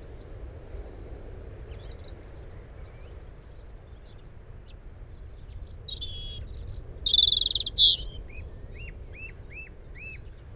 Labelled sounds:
European Robin (Erithacus rubecula)
- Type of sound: song